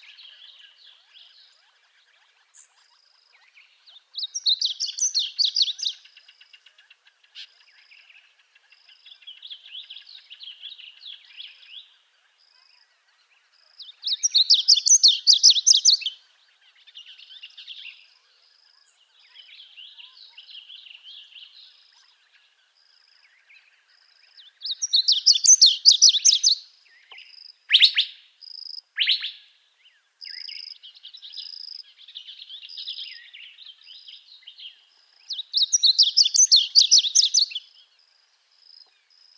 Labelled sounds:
Varied Bunting (Passerina versicolor)
- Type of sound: song